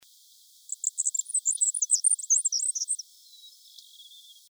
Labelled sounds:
Grasshopper Sparrow (Ammodramus savannarum)
- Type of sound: song
- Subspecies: ammolegus
- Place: Las Cienegas National Conservation Area, Arizona, United States
- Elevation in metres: 1400
- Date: 2011-08-18 14:00